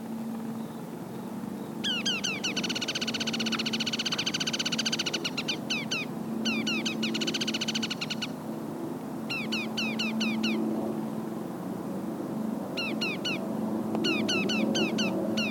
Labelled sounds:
Rufous-crowned Sparrow (Aimophila ruficeps)
- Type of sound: call
- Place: Rubio Canyon, Altadena, San Gabriel Mountains, Los Angeles County, California, United States
- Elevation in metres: 550
- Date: 2021-02-10 17:48